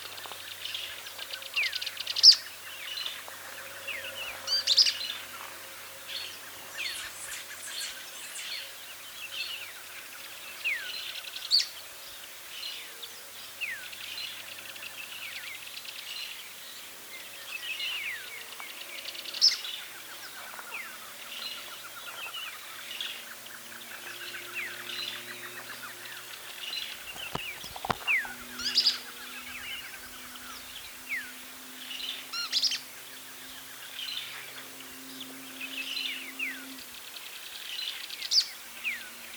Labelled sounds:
Mouse-colored Tyrannulet (Phaeomyias murina)
- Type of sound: song